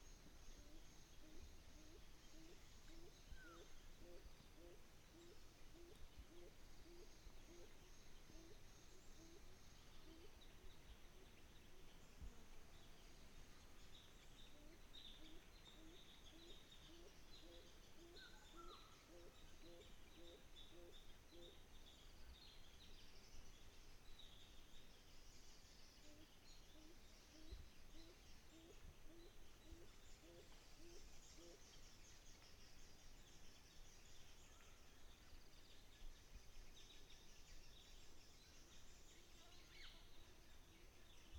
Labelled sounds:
Lemon Dove (Columba larvata)
- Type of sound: song
- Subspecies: simplex
- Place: Bom Successo, Sao Tome
- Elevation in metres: 1200
- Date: 2013-04-11 10:30
- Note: Generally found near the ground. Calls from about 3 meters above forest floor in secondary forest, also primary forest. This individual was calling from hillside